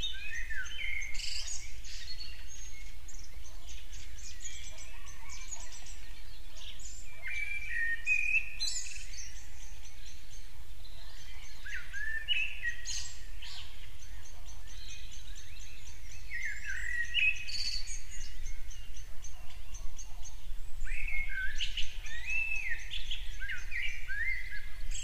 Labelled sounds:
Common Blackbird (Turdus merula)
- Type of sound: song